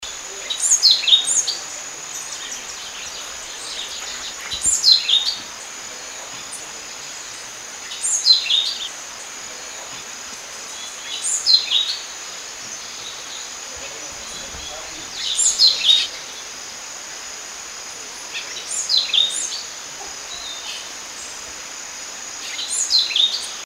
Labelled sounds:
Orange-billed Nightingale-Thrush (Catharus aurantiirostris)
- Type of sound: song
- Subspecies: costaricensis
- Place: Estación Biológica Las Cruces, San Vito de Coto Brus, Puntarenas, Costa Rica
- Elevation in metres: 1200
- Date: 2012-07-05